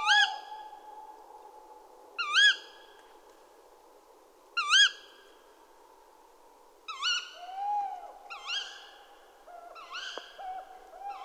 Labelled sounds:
Tawny Owl (Strix aluco)